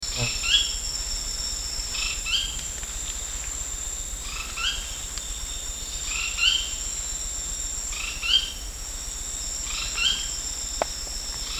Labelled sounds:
Chestnut-throated Spinetail (Synallaxis cherriei)
- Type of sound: song
- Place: Cristalino Jungle Lodge, MT, Brazil
- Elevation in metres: 240
- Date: 2004-04-28
- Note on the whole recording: Previously published on AVoCet as AV9327. Certainty: 100%. ID determined by: not specifically indicated; recordist normally sees birds recorded and indicates if any question. GPS: Google Earth. could be calls